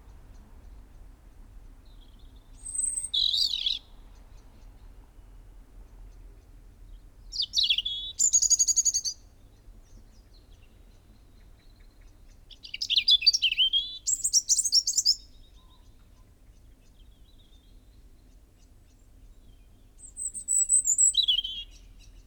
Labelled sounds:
European Robin (Erithacus rubecula)
- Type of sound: song